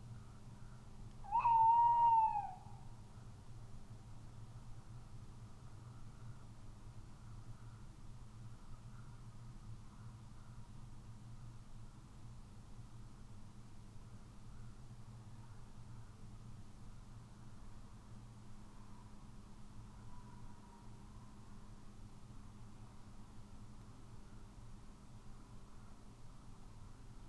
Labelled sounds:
Tawny Owl (Strix aluco)
- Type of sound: call